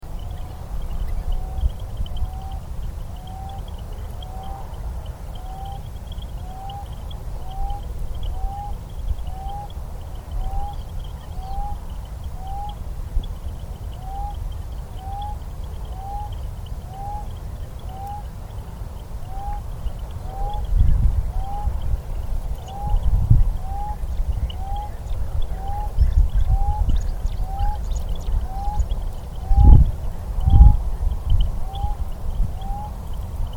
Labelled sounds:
Red-chested Flufftail (Sarothrura rufa)
- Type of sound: song
- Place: Elandsvlei, Gauteng Province, South Africa
- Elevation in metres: 1650
- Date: 2011-04-02 17:40